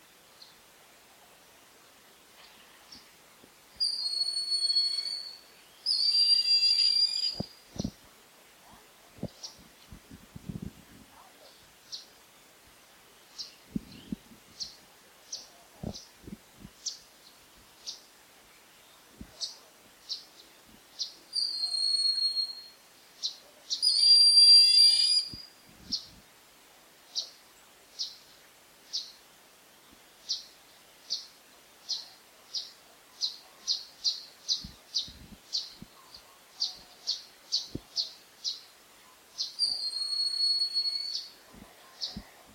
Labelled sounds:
Broad-winged Hawk (Buteo platypterus)
- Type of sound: call